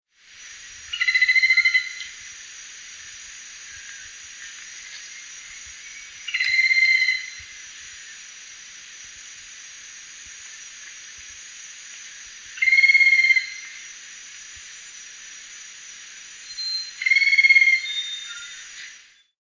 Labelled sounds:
Zimmer's Tody-Tyrant (Hemitriccus minimus)
- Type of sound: song
- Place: Allpahuayo - Mishana Reserve, Loreto, Peru
- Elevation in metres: 120
- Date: 2010-07-22 10:00